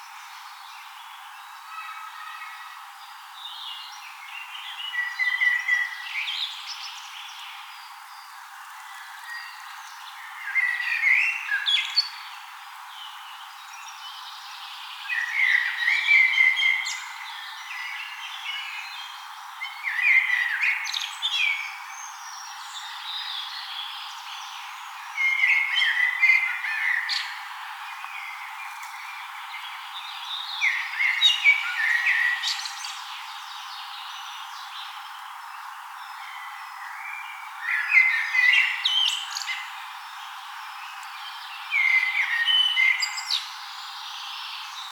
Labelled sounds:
Common Blackbird (Turdus merula)
- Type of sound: song